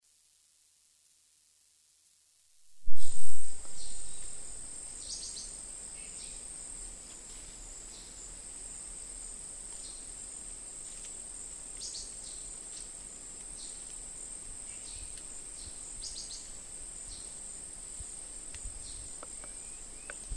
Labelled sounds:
Spot-backed Antbird (Hylophylax naevius)
- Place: Mitu. Vaupes, Colombia
- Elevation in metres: 260
- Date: 2010-12-04 10:20